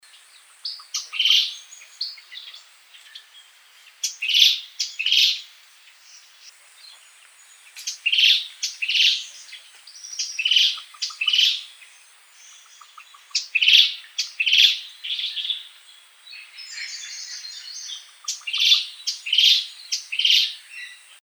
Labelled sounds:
Red-tailed Vanga (Calicalicus madagascariensis)
- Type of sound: call
- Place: Masoala National Park, Madagascar
- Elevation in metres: 20
- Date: 2012-10-28